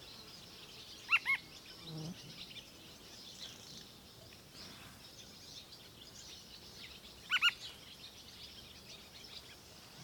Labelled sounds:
Eurasian Golden Oriole (Oriolus oriolus)